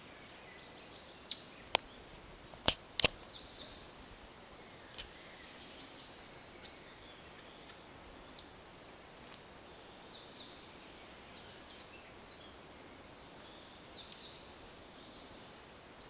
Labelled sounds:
Collared Flycatcher (Ficedula albicollis)